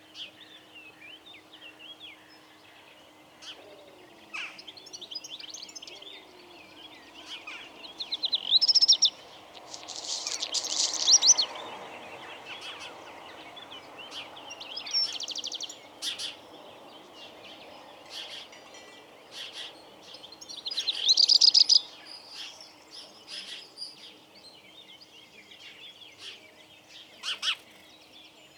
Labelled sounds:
Black Redstart (Phoenicurus ochruros)
- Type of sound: song